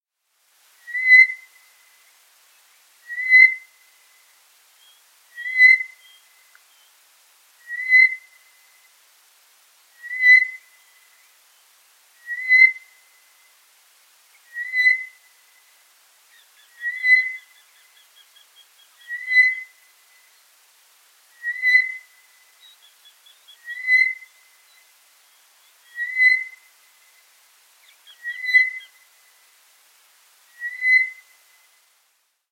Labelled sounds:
Southern Boubou (Laniarius ferrugineus)
- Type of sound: song
- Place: Southwell, near Port Alfred, Eastern Cape, South Africa
- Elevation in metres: 260
- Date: 2022-03-25 12:38
- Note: Single bird calling from natural roadside hedge